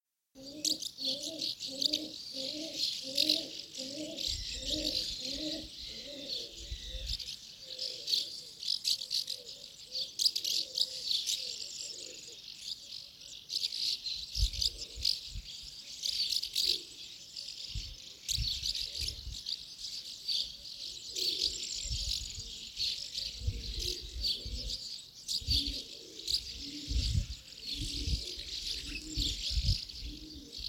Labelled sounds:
Common House Martin (Delichon urbicum)
- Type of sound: call
- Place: Odeleite (near Azinhal), Castro Marim, Faro, Portugal
- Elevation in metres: 0
- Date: 2022-04-17 07:00